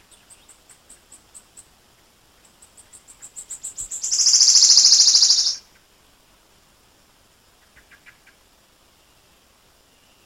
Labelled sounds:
Wood Warbler (Phylloscopus sibilatrix)